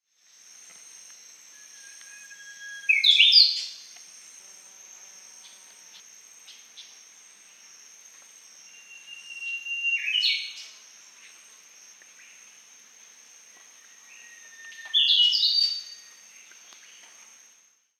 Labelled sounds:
Fiji Bush Warbler (Horornis ruficapilla)
- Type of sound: song
- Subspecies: badiceps
- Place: Pipeline track, Colo y Suva, Viti Levu, Fiji
- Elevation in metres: 200
- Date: 2017-04-02 07:30